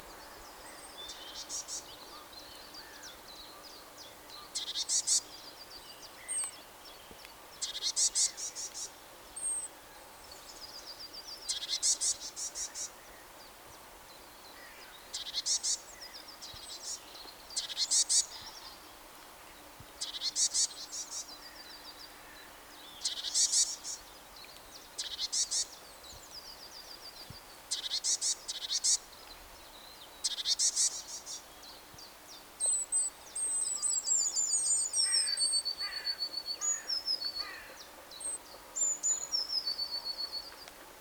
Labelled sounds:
Eurasian Blue Tit (Cyanistes caeruleus)
- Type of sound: alarm call, call, song
- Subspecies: caeruleus
- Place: King's Lynn and West Norfolk District (near Bawsey), Norfolk, England, United Kingdom
- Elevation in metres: 10
- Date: 2022-04-03 08:30